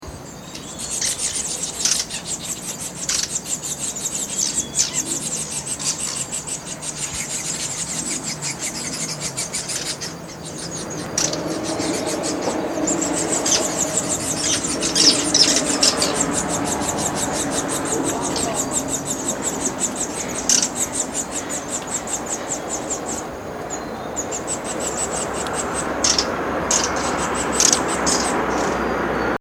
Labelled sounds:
Plume-toed Swiftlet (Collocalia affinis)
- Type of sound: song
- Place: Mount Kinabalu, Sabah, Borneo, Malaysia